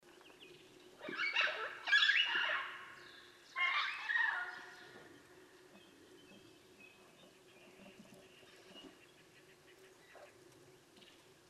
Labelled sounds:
Lilac-crowned Amazon (Amazona finschi)
- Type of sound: call
- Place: Rancho Santa Barbara, Sonora, Mexico
- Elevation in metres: 1200
- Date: 2018-05-13 06:58
- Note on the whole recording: not seen; apparently perched